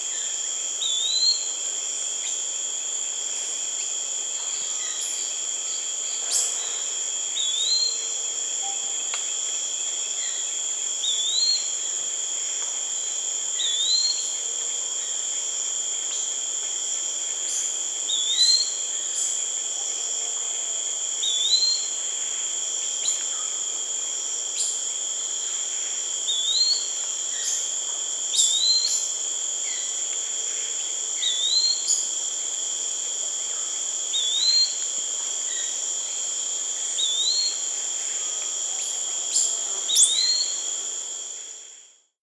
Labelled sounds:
Eastern Wood Pewee (Contopus virens)
- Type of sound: call
- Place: Reserva Natural Palmarí, Rio Javarí, AM, Brazil
- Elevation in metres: 80
- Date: 2020-10-03 09:30